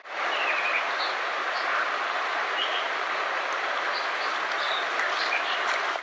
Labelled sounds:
American Dipper (Cinclus mexicanus)
- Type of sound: call, song
- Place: Lion Gulch Tr, Larimer County, Colorado, United States
- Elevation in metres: 2200
- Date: 2017-10-26 10:30
- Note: Sitting on a small log over a small moving mountain stream